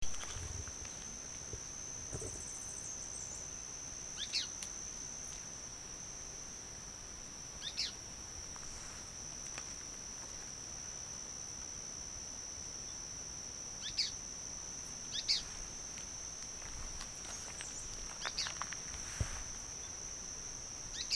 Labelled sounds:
Pale-breasted Spinetail (Synallaxis albescens)
- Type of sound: song
- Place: Salto Velo de Novia, Alejandría, Antioquia, Colombia
- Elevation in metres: 1600
- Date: 2015-10-31 10:01
- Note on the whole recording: Low grasslands